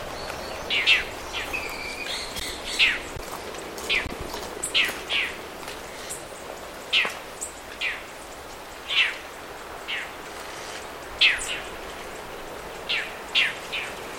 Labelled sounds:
Long-tailed Mockingbird (Mimus longicaudatus)
- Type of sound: call
- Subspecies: longicaudatus
- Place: Bosque de Pomac, Lambayeque, Peru
- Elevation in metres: 80
- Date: 2014-05-13 11:00